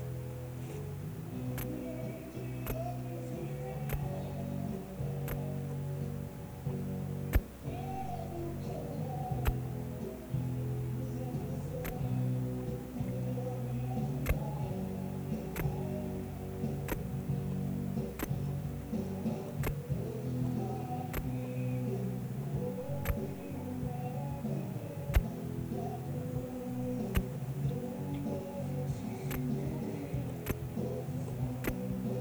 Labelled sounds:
Poecilimon inflatus
- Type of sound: calling song